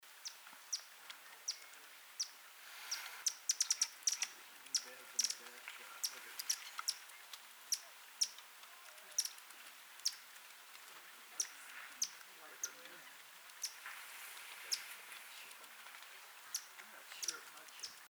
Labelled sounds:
Rivoli's Hummingbird (Eugenes fulgens)
- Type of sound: flight call
- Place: Madera Canyon, Santa Cruz Co., Arizona, United States
- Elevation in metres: 1500
- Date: 2018-01-15 18:21